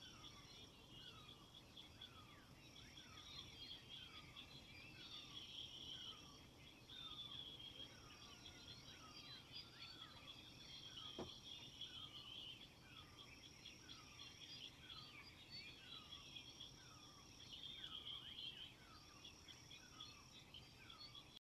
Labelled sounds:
Grey-winged Blackbird (Turdus boulboul)
- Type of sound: song